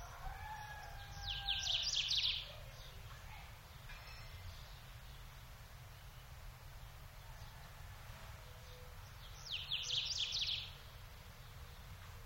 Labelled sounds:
House Bunting (Emberiza sahari)
- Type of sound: song